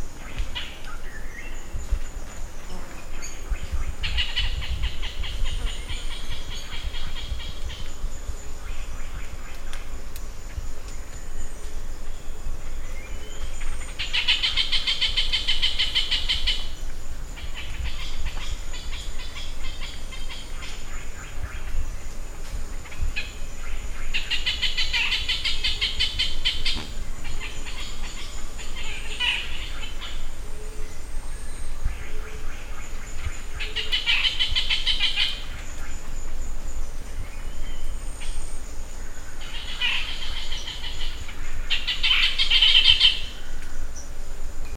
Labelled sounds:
Ochraceous Bulbul (Alophoixus ochraceus)
- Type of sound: call